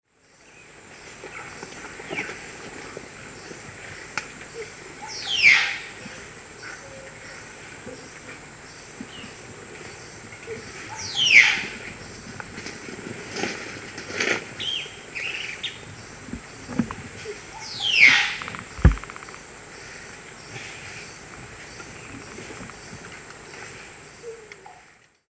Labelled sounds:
Casqued Oropendola (Cacicus oseryi)
- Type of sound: call
- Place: Napo: Campococha area, Ecuador
- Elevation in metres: 640
- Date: 1995-09-29 10:50